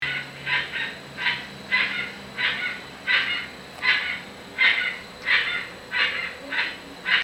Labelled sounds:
Dusky-legged Guan (Penelope obscura)
- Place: Km 04 - Laurentino - Santa Catarina, Brazil
- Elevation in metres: 350
- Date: 2008-11-02 10:30